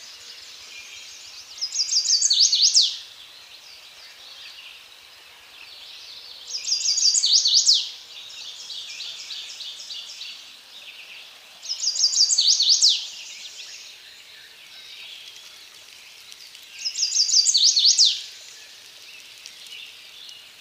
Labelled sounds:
Chestnut-sided Warbler (Setophaga pensylvanica)
- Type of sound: song